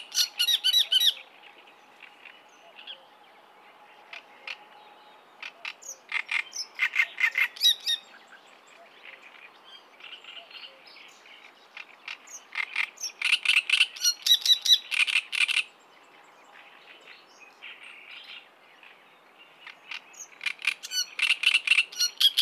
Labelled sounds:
Great Reed Warbler (Acrocephalus arundinaceus)
- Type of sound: song